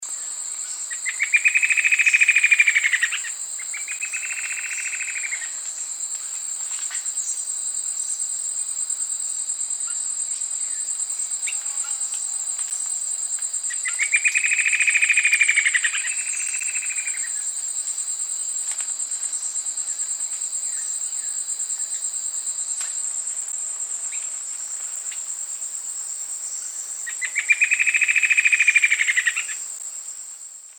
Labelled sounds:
Bahia Antwren (Herpsilochmus pileatus)
- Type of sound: song
- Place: Maraú, BA. Northern access road to town, Brazil
- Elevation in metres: 40
- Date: 2001-01-24 08:21
- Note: Coastal white sand forest. Pair, some time after playback